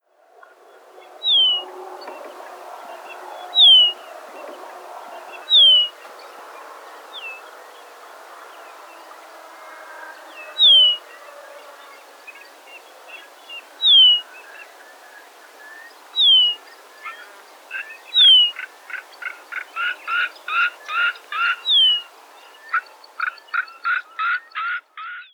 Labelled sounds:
Rufous-naped Lark (Mirafra africana)
- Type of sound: call
- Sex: male
- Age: adult
- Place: City of Matlosana, Southern DC, North West, South Africa
- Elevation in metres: 1500
- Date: 2019-11-15 05:00
- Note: Calling from tall tuft of grass. Possibly above nest?